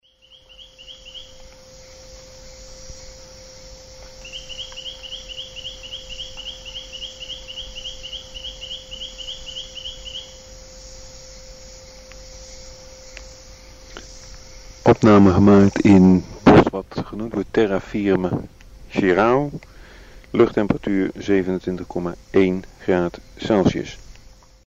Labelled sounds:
Three-striped Poison Frog (Ameerega trivittata)
- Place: Amazonas, Benjamin Constant, Brazil
- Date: 1985-11-14 10:25
- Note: ID by Hoogmoed: Epipedobates trivittatus